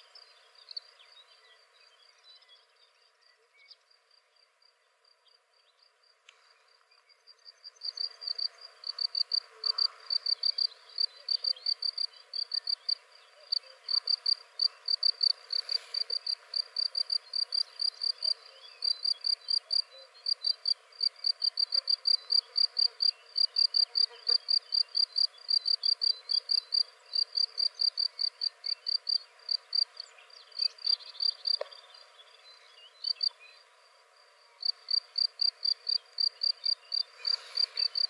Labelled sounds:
Field Cricket (Gryllus campestris)
- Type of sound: song